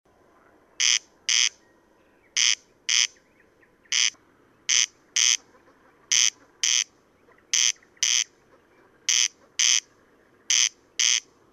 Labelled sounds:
Corn Crake (Crex crex)
- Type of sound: song
- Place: Holmegårds mose, Rødebro, Denmark
- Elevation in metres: 0
- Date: 2011-05-19